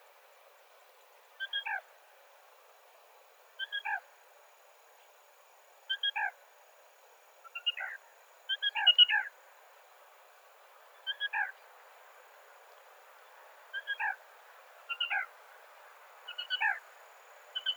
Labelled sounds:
Black Rail (Laterallus jamaicensis)
- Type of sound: song